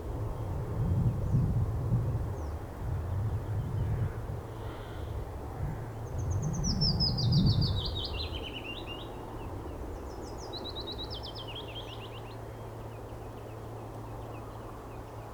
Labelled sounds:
Willow Warbler (Phylloscopus trochilus)
- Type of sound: song